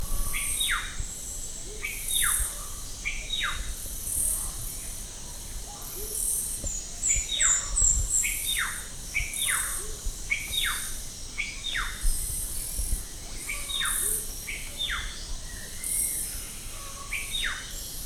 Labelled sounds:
Ecuadorian Cacique (Cacicus sclateri)
- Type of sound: call
- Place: Sani community, Sucumbios, Ecuador
- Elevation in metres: 240
- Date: 2013-08-27 08:30
- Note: Pair seen in subcanopy near the Sani community